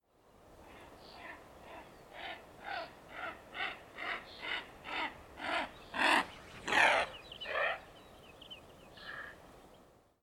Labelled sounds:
Smew (Mergellus albellus)
- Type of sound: flight call
- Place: Malå Municipality, Västerbottens län, Sweden
- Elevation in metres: 380
- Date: 2020-05-25 07:00
- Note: Excerpt from multiday unattanded recording with hidden microphones at a suitable breeding pond in the boreal forest